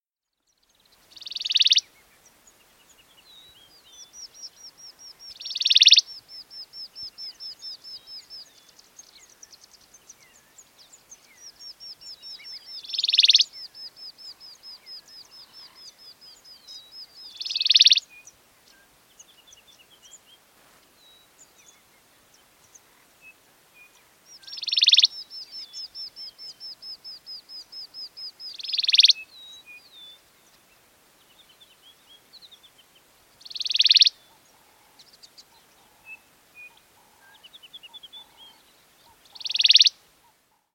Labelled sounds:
Grey-backed Cisticola (Cisticola subruficapilla)
- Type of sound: song
- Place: Carlisle Bridge, Grahamstown, Western District, Eastern Cape, South Africa
- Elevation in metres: 460
- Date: 2021-04-24 09:16
- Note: Calling from fence in dry, open scrub